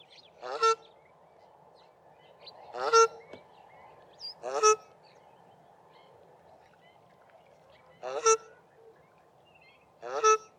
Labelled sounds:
South African Shelduck (Tadorna cana)
- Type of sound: call, flight call
- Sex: female, male
- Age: adult
- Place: Makana Local Municipality (near Grahamstown), Western District, Eastern Cape, South Africa
- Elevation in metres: 600
- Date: 2021-04-16 07:30
- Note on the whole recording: A pair of shelducks were calling from a large water treatment pond. The male's lower pitched honk dominates this sound clip. They female's higher pitched honk is heard in the duets and when they fly off at the end of the clip when they duet again in flight